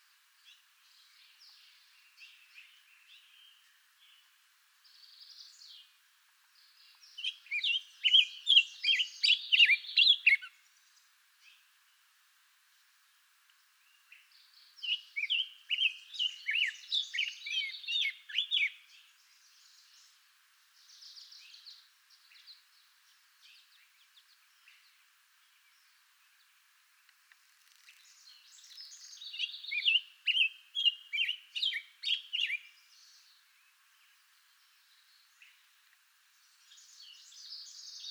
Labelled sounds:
Black-headed Grosbeak (Pheucticus melanocephalus)
- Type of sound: song